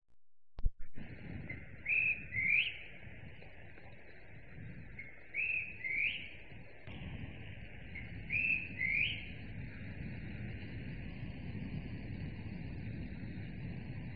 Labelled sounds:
Dusky Nightjar (Antrostomus saturatus)
- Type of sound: song
- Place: Los Quetzales Trail, Panama
- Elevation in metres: 2100
- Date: 2012-03-10 06:00
- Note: natural vocalization, bird not seen, close to ground, cuts between phrases